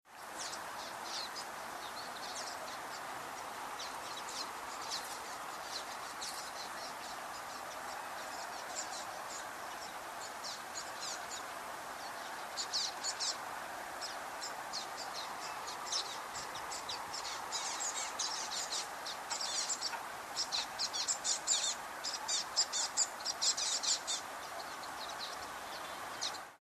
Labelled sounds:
Common Waxbill (Estrilda astrild)
- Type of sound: call
- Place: Sítio de Cabanas, São Vicente, Braga, Braga, Portugal
- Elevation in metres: 150
- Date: 2019-10-11 12:06